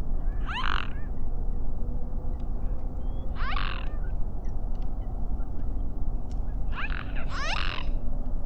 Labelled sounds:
Mute Swan (Cygnus olor)
- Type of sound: call
- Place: Arrondissement du Havre (near Sandouville), Seine-Maritime, Normandy, France
- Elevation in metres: 0
- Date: 2023-12-14 14:28